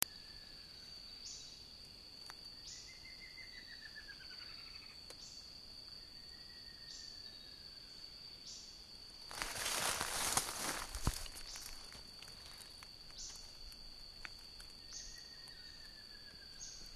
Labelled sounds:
Plain Antvireo (Dysithamnus mentalis)
- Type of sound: call, song
- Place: Santa Cecilia, Serrania de San Lucas, Colombia
- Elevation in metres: 1550
- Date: 2010-01-10 07:30